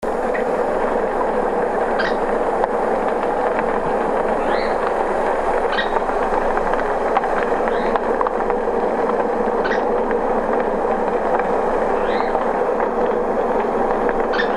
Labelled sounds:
Striped Treehunter (Thripadectes holostictus)
- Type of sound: call
- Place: Arcoiris Reserve. San Francisco, Zamora Ecuador, 2400 m, Ecuador
- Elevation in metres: 2400
- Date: 2001-12-30 07:30